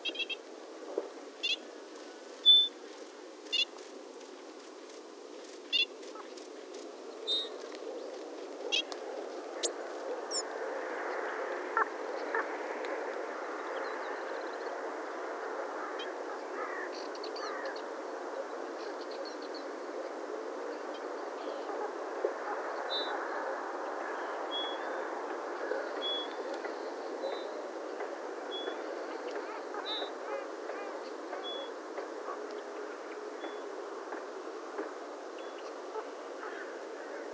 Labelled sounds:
Corsican Finch (Carduelis corsicana)